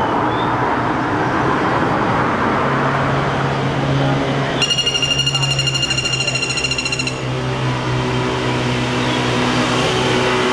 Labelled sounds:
Common Flameback (Dinopium javanense)
- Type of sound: call